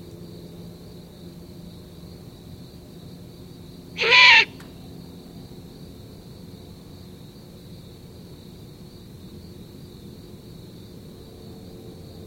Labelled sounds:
Great Horned Owl (Bubo virginianus)
- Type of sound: begging call